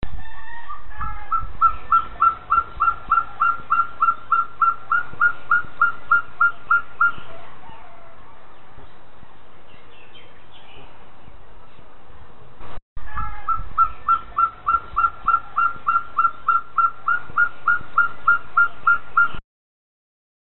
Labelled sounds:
Ferruginous Pygmy Owl (Glaucidium brasilianum)
- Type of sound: song
- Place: La Vela De Coro (near Tatarata), Colina, Falcón, Venezuela
- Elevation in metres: 40
- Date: 2019-02-08 06:00